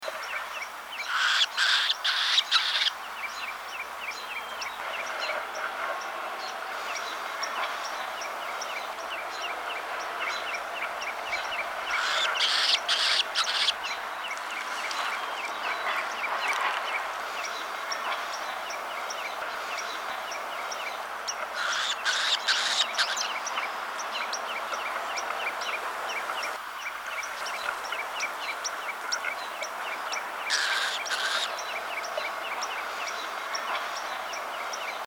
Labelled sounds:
Northern Hawk-Owl (Surnia ulula)
- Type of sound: call
- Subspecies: caparoch
- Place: Glenn Highway near Eureka Roadhouse (near Palmer), Matanuska-Susitna, Alaska, United States
- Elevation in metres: 950
- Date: 2015-06-10 15:55